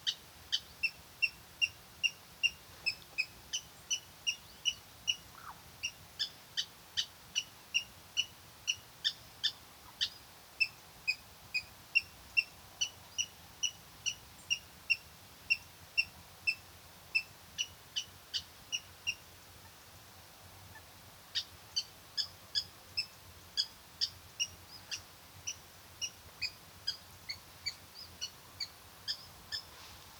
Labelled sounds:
Water Rail (Rallus aquaticus)
- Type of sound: call